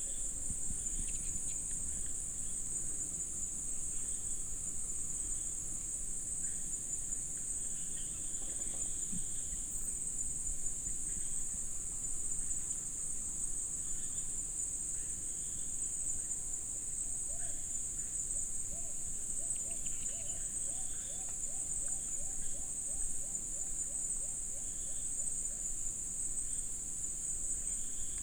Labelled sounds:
Palau Nightjar (Caprimulgus phalaena)
- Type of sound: song